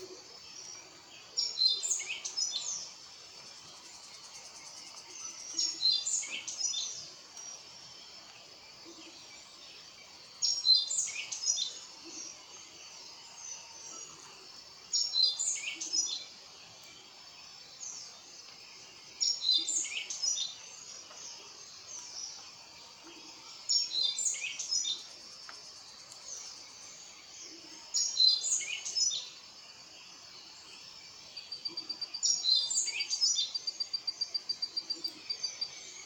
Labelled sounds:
Orange-billed Nightingale-Thrush (Catharus aurantiirostris)
- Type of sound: song